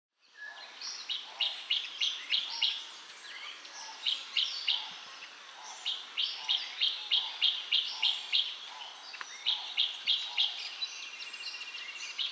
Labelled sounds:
Brown-headed Apalis (Apalis alticola)